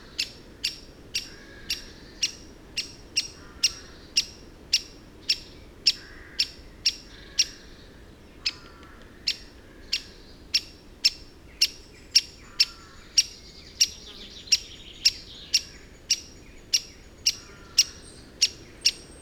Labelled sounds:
Great Spotted Woodpecker (Dendrocopos major)